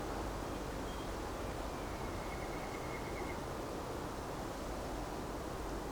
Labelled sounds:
Little Grebe (Tachybaptus ruficollis)
- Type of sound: flight call
- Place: tuin Guus, Laplacestraat Amsterdam, Netherlands
- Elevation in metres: 0
- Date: 2019-05-11 03:15